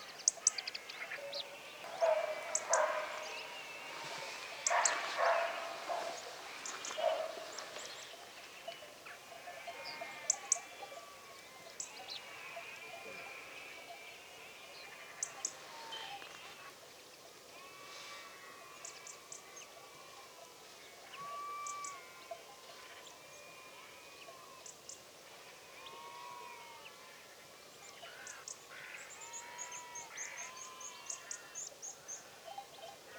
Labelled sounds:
Richard's Pipit (Anthus richardi)